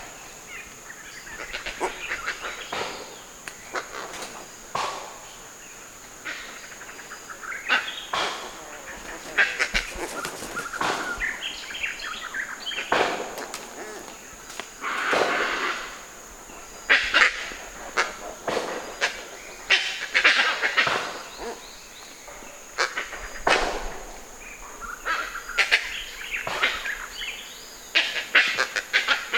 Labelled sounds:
White-thighed Hornbill (Bycanistes albotibialis)
- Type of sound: call